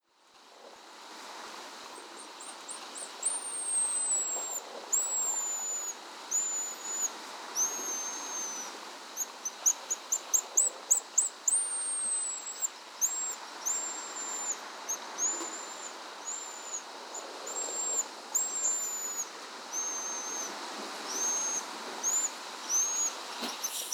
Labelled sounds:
Pigeon Guillemot (Cepphus columba)
- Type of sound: call, song
- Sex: female, male
- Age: adult
- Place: Baywood-Los Osos, San Luis Obispo County, California, United States
- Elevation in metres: 10
- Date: 2021-07-15 7:19
- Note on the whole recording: Rocky coast, small cove. 57 degrees F, high cloud cover. Approximately 30 birds around this cove (not many along adjacent areas north or south). Birds calling in flight, on rocks, and on bluff face. Birds flying back and forth, and some out to sea. They landed in a variety of locations: on the rocky areas over the ocean, in the ocean within the cove, on the bluff face, and one pair went into nest cavity in bluff face. A few days before this recording, I attempted to locate these birds in the late afternoon in this location without success. Complex song (seet series): 0:01.7 . Songs with similar pattern: 3:41.6 , 3:48.1 , 4:26.8 , 6:50.1 , 9:31.3 . Song with series of pseeps, and a whistle: 1:49.4 . Call 1— Pseep: 5:12.2 , 6:07.2 , 10:03.6 , series of pseeps 6:37.5 . Call 2 —over slurred burry whistle: 1:44.2 , 6:44.4 . Call 3 — seer, down slurred burry whistle: 10:30.8 , 10:37.8 , 11:27.9 . Recording was 34 minutes long: I edited out the long quiet portions to shorten it, used high pass filter and noise reduction. (Sennheiser ME62 omni mic, 24 inch Roché parabola, Marantz PMD 661)